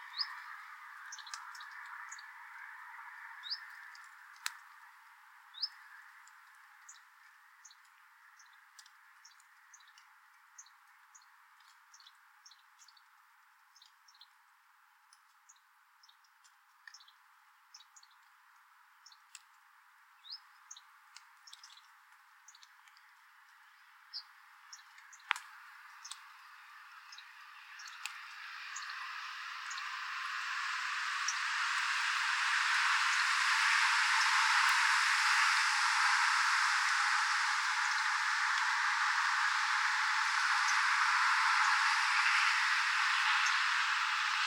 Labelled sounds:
Yellowhammer (Emberiza citrinella)